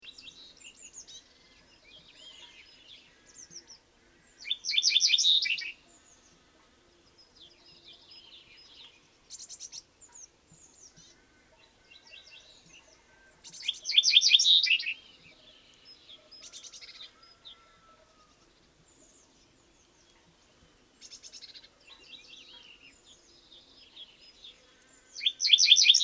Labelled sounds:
Cinereous Bunting (Emberiza cineracea)
- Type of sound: song
- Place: Lesbos Prefecture, North Aegean, Egeo, Greece
- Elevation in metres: 400
- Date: 2014-05-11 06:00